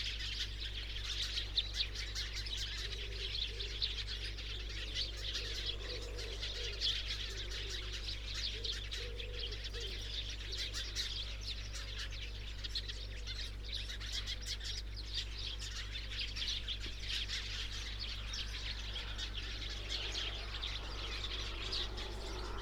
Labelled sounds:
Eurasian Tree Sparrow (Passer montanus)
- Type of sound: call